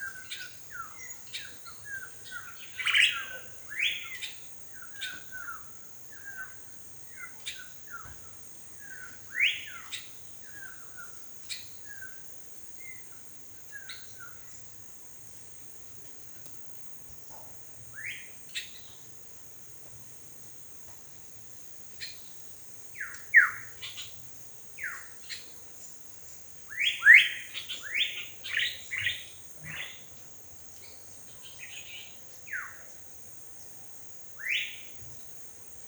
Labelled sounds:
Northern Variable Pitohui (Pitohui kirhocephalus)